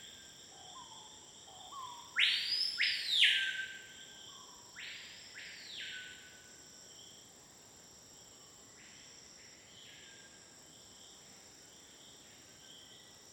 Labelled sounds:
Screaming Piha (Lipaugus vociferans)
- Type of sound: song
- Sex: male
- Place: Roura, Arrondissement of Cayenne, French Guiana
- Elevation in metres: 320
- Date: 2021-11-08 11:00